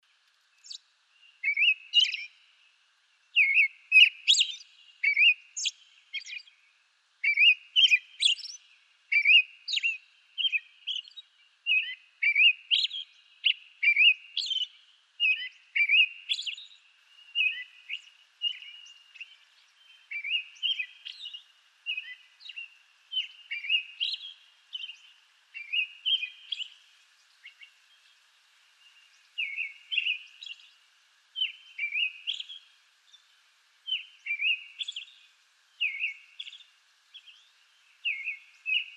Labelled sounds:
American Robin (Turdus migratorius)
- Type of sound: song
- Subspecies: propinquus
- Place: Provo River Valley, Wasatch County, Utah, United States
- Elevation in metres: 2400
- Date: 2018-06-16 04:13